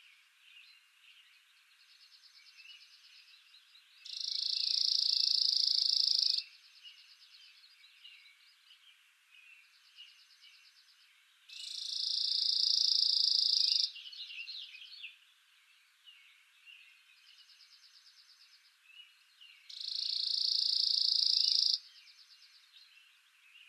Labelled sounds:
Chipping Sparrow (Spizella passerina)
- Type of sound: song